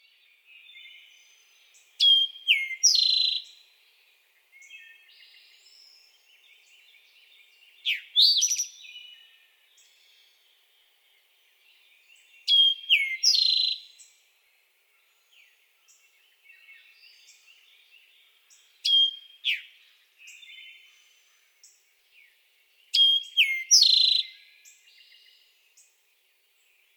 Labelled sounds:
Eastern Towhee (Pipilo erythrophthalmus)
- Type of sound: song
- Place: Sewanee, Franklin County, Tennessee, United States
- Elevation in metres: 580
- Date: 2007-05-12 05:40